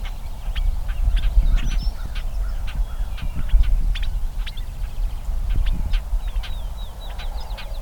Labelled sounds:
Bobolink (Dolichonyx oryzivorus)
- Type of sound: call
- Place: Michigan, Port Huron SGA, United States
- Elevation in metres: 250
- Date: 2008-06-19